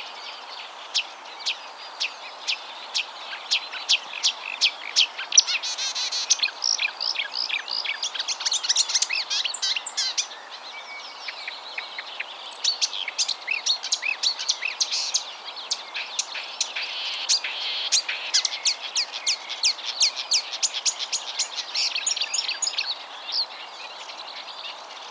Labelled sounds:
Marsh Warbler (Acrocephalus palustris)
- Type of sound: song